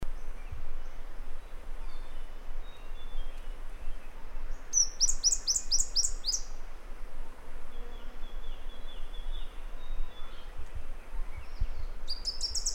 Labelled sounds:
Mistletoebird (Dicaeum hirundinaceum)
- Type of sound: song
- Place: Wooroonooran, Cairns Regional, Queensland, Australia
- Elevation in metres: 360
- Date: 2010-10-12 09:00
- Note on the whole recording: I think this is another Mistletoe bird but need confirmation